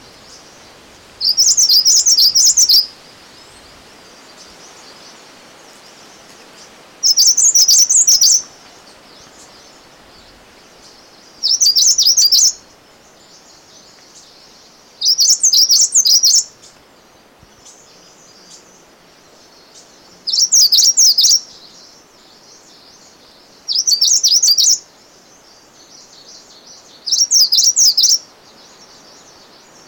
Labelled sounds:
Blyth's Leaf Warbler (Phylloscopus reguloides)
- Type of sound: song
- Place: Doi Inthanon National Park, Summit, Thailand
- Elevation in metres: 2500
- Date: 2014-04-03 07:30